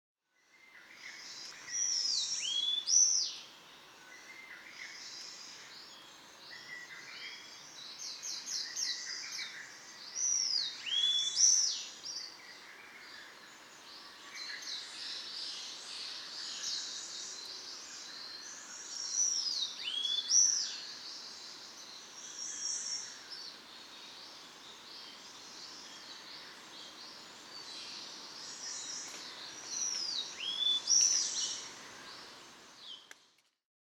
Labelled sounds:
Owston's Tit (Sittiparus owstoni)
- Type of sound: song
- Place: Tairo-Ike, Miyakejima, Japan
- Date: 2015-05-21 11:00